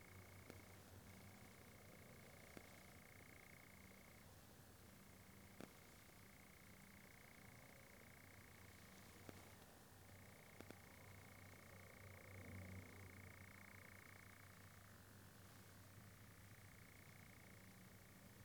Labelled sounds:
European Nightjar (Caprimulgus europaeus)
- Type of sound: song